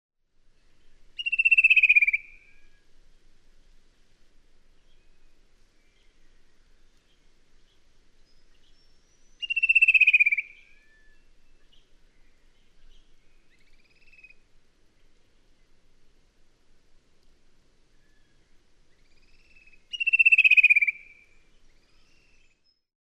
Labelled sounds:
Fan-tailed Cuckoo (Cacomantis flabelliformis)
- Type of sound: song
- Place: Cloudy Bay road, Bruny, Tasmania, Australia
- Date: 2023-10-31 18:00